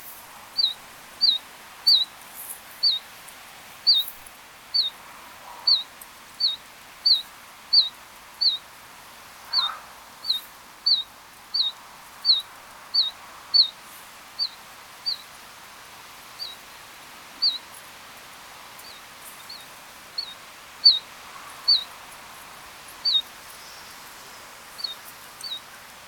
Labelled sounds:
Common Chiffchaff (Phylloscopus collybita)
- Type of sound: call
- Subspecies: collybita
- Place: Zuidzande, Sluis, Zeeland, Netherlands
- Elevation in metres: 0
- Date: 2023-04-28 11:21
- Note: call type a bit od. Almost Ibericus like